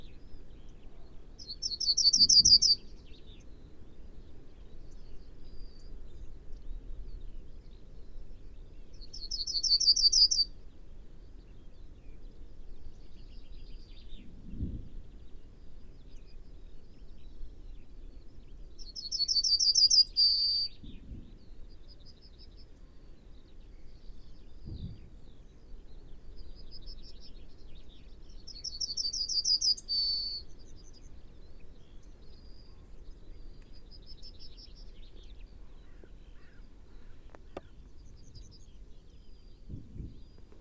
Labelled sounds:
Yellowhammer (Emberiza citrinella)
- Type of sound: song
- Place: Ryedale District (near West Lutton), North Yorkshire, England, United Kingdom
- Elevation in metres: 90
- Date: 2015-03-08 06:47